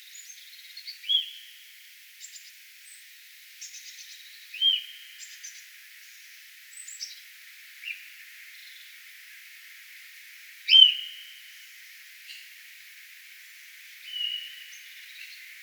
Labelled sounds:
Cockatiel (Nymphicus hollandicus)
- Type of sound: flight call
- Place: Spreewaldplatz (Berlin) (near Berlin), Berlin, Germany
- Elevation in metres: 40
- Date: 2018-08-25 09:30
- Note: Recorded from my bathroom with open window at 9:30 in the middle of Berlin